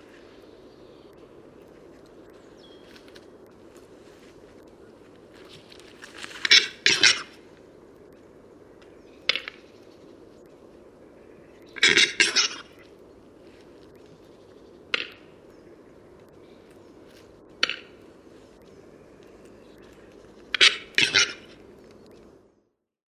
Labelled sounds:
Western Capercaillie (Tetrao urogallus)